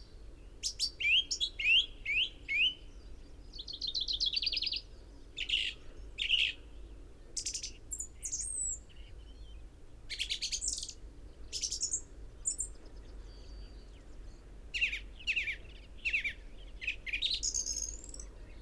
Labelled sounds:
Song Thrush (Turdus philomelos)
- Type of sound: song